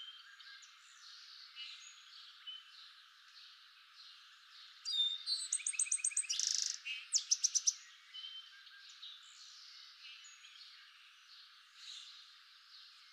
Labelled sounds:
Song Sparrow (Melospiza melodia)
- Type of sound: song